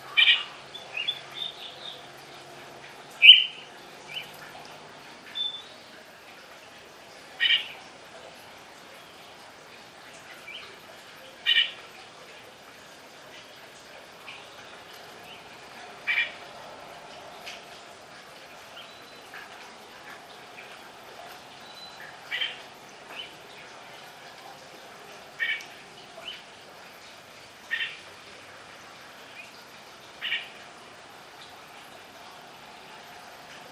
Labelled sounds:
Variable Oriole (Icterus pyrrhopterus)
- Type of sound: call